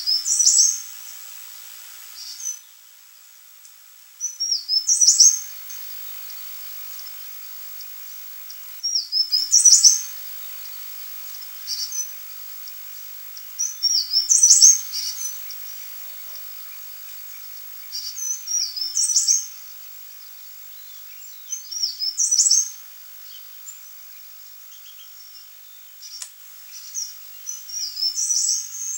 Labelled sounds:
Cabanis's Wren (Cantorchilus modestus)
- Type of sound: call